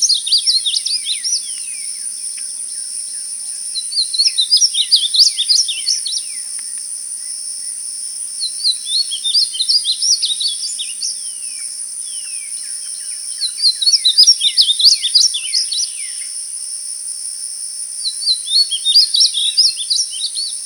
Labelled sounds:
Painted Bunting (Passerina ciris)
- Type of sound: song